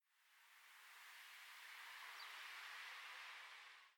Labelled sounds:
Ortolan Bunting (Emberiza hortulana)
- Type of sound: call, flight call
- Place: Tychy Hetmańska (near Tychy), Tychy, śląskie, Poland
- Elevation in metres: 260
- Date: 2019-09-08 00:28
- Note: Nocturnal recording in the city, high pass filter 3000 Hz 12 dB, ZOOM H1